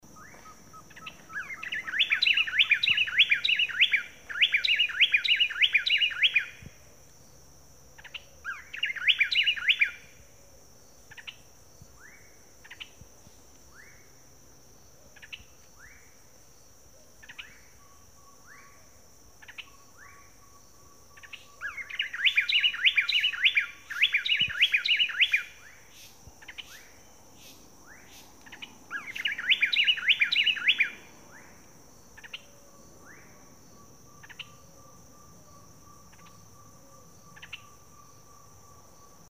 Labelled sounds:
Buff-breasted Wren (Cantorchilus leucotis)
- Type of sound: call
- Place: Turmalina, SP, Brazil
- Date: 2009-12-26 18:50